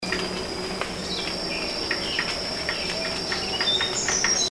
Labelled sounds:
White-browed Piculet (Sasia ochracea)
- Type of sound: drumming
- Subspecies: ochracea
- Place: Tea plantation, Golaghat, Assam, India
- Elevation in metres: 80
- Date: 2012-11-24 10:30
- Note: Bird seen here about five minutes earlier and disappearing into a huge stand of bamboo where this drumming was heard